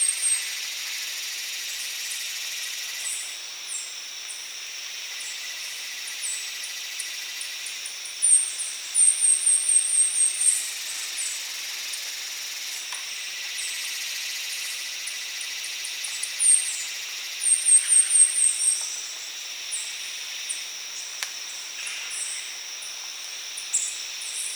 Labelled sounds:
Dotted Tanager (Ixothraupis varia)